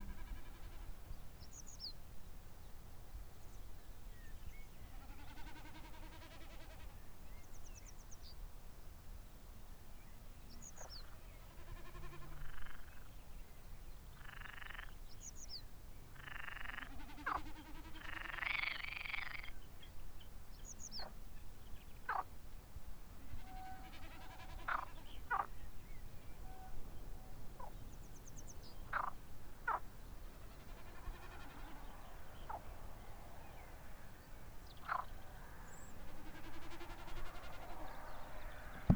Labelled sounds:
Common Snipe (Gallinago gallinago)
- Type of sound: song
- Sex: male
- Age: adult
- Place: Escampadouro, Angra do Heroísmo, Azores, Portugal
- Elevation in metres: 500
- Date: 2022-05-03 10:49